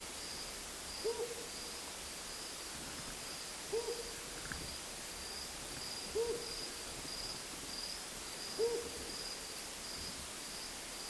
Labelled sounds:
Flammulated Owl (Psiloscops flammeolus)
- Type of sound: call
- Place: San Isabel National Forest, Pueblo County, Colorado, United States
- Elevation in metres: 2300
- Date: 2014-06-05 03:30
- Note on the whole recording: Recorded along "12 Mile Rd" (Hw 78) southwest of Beaulah, CO around 3:30am on 5 June 2014. The latter half of the recording is better than the first. The bird was heard calling from the road (no playback used -- big no-no during breeding season). The recording was cleaned up using Audacity (low pass filter, noise reduction)